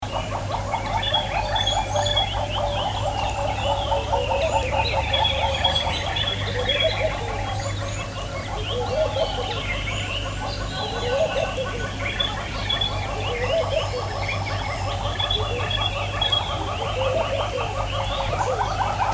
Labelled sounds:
Stierling's Wren-Warbler (Calamonastes stierlingi)
- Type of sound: call
- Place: Hoedspruit, South Africa
- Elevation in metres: 550
- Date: 2020-04-12 06:30